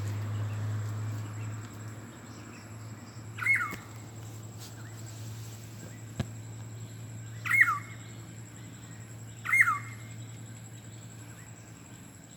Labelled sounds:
Little Friarbird (Philemon citreogularis)
- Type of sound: dawn song